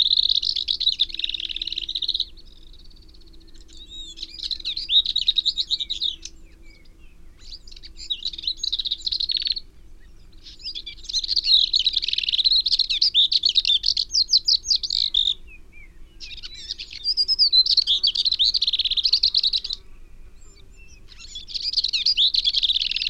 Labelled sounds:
Marmora's Warbler (Curruca sarda)